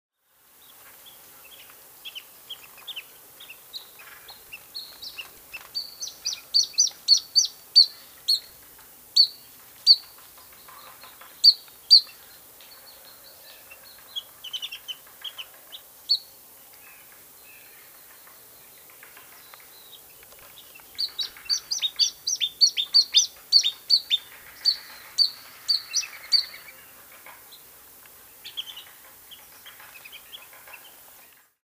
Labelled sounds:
Pygmy Nuthatch (Sitta pygmaea)
- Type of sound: call
- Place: Big Laguna Lake, Cleveland National Forest (near Mount Laguna), San Diego County, California, United States
- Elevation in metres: 1600
- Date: 2018-11-07 07:36